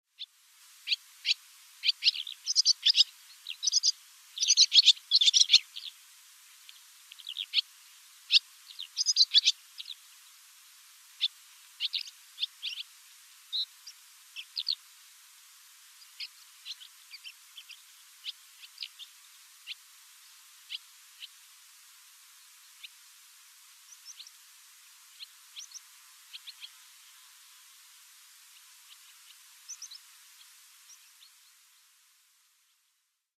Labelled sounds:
Barn Swallow (Hirundo rustica)
- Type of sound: flight call
- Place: Coastal meadows near Põgari-Sassi, Estonia
- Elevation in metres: 0
- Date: 2017-09-08 09:55
- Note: Recorded from webcam Põgari-Sassi, Ridala vald, Lääne Maakond, Estonia